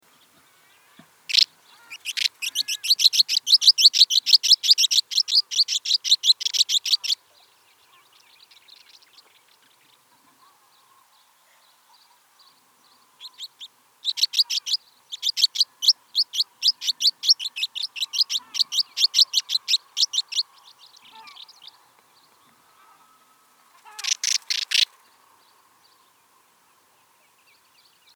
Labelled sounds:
Siberian House Martin (Delichon lagopodum)
- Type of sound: song
- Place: Ugolnye Kopi, Anadyrskiy rayon, Chukotskiy, Russian Federation
- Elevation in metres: 20
- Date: 2017-06-07 14:30